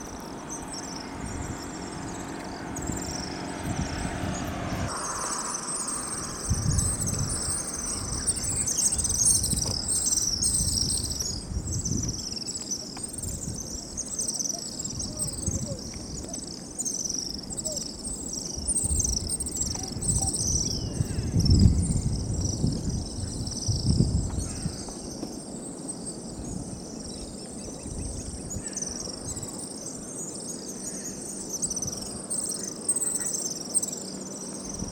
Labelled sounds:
Little Swift (Apus affinis)
- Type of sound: song